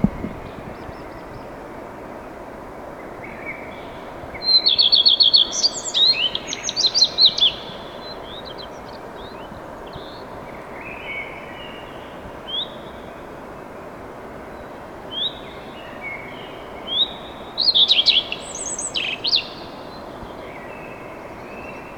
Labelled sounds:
Common Redstart (Phoenicurus phoenicurus)
- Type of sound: song